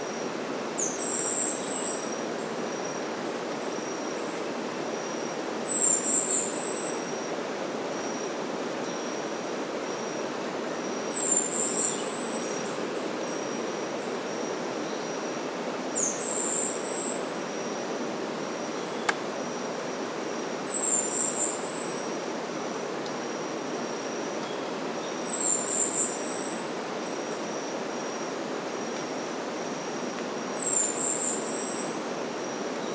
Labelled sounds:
Orange-billed Sparrow (Arremon aurantiirostris)
- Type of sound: song